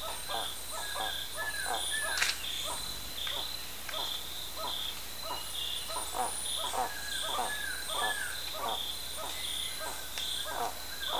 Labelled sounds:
Collared Trogon (Trogon collaris)
- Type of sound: song